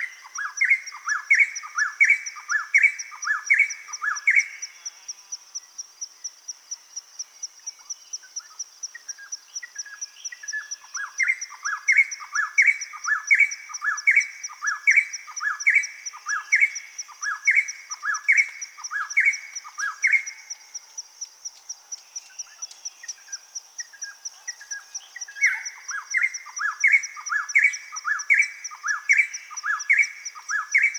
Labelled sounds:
White-browed Robin-Chat (Cossypha heuglini)
- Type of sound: song